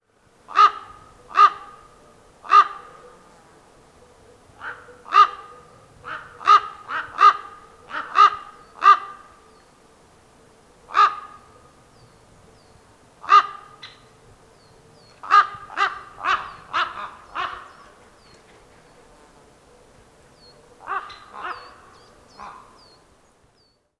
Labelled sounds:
Northern Raven (Corvus corax)
- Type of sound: call, flight call
- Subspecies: hispanus
- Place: Sendero Schmid, Segovia, Castilla y León, Spain
- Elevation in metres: 1800
- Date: 2017-07-14 21:25